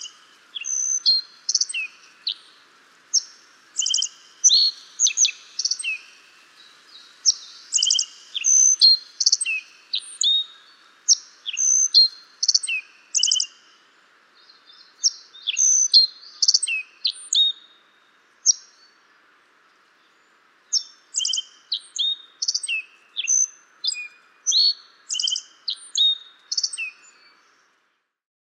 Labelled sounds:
Black-faced Bunting (Emberiza spodocephala)
- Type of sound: song